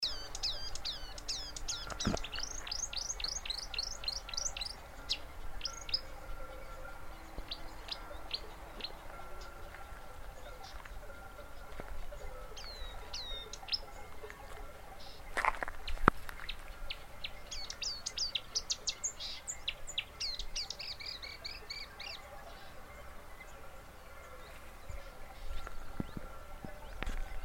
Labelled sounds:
Marsh Warbler (Acrocephalus palustris)
- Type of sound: song
- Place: Rothenthurm, Schwyz, Schwyz, Switzerland
- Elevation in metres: 900
- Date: 2015-06-05 08:00